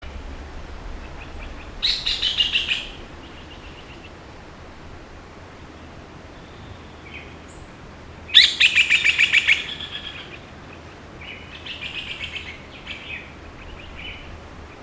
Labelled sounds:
Hispaniolan Woodpecker (Melanerpes striatus)
- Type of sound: song
- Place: Puerto Plata, Dominican Republic
- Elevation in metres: 60
- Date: 2015-01-24 10:30